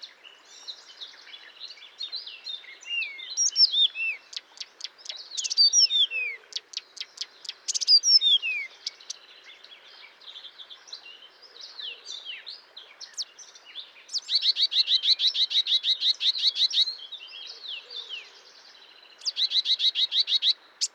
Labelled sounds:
Blyth's Reed Warbler (Acrocephalus dumetorum)
- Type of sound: song